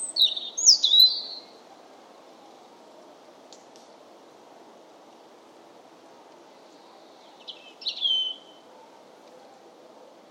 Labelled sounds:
European Robin (Erithacus rubecula)
- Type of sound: song